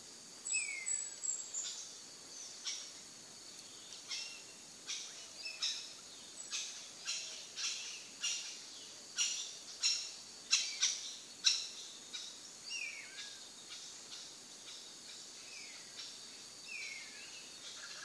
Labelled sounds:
Crane Hawk (Geranospiza caerulescens)
- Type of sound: call